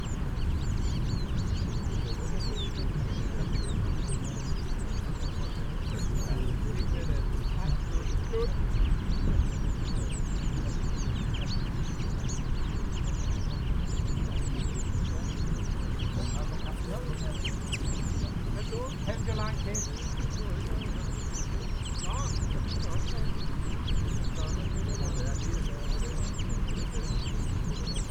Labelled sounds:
Eurasian Penduline Tit (Remiz pendulinus)
- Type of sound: flight call
- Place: Nabben, Skanör-Falsterbo, Vellinge Municipality, Skåne County, Sweden
- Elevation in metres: 0
- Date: 2023-09-23 09:04
- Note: Migrating penduline tit during a day of heavy migration. Heard a few times